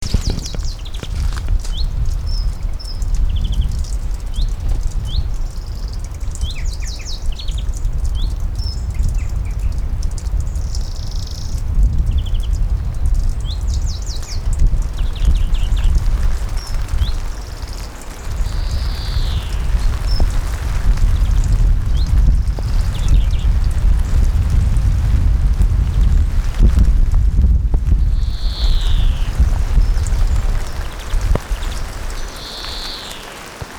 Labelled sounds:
European Greenfinch (Chloris chloris)
- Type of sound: song
- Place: Kelling Heath, Norfolk, United Kingdom
- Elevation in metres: 30
- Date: 2015-03-29 13:30